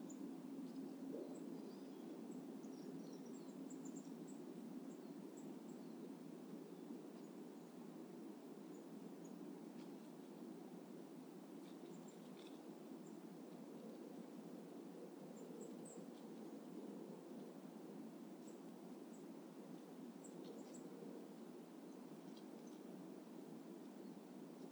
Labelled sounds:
Marsh Tit (Poecile palustris)
- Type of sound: call